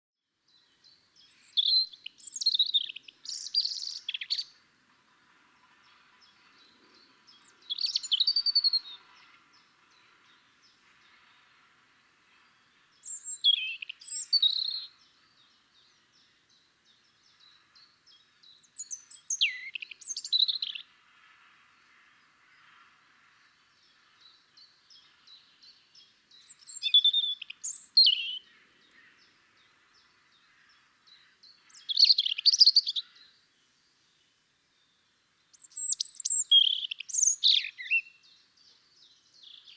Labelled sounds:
European Robin (Erithacus rubecula)
- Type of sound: song
- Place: Zemst, Vlaams-Brabant, Vlaanderen, Belgium
- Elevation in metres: 10
- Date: 2019-03-22 12:00